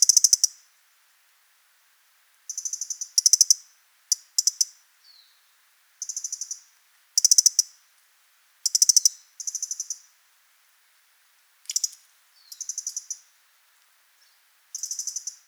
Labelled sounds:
Slaty-blue Flycatcher (Ficedula tricolor)
- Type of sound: call